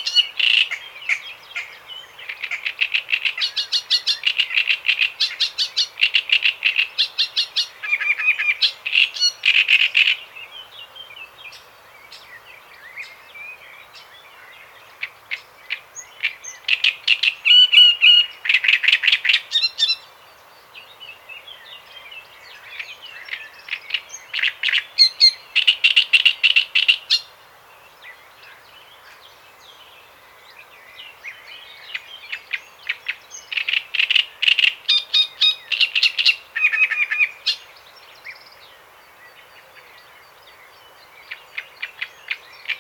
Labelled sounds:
Great Reed Warbler (Acrocephalus arundinaceus)
- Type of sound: song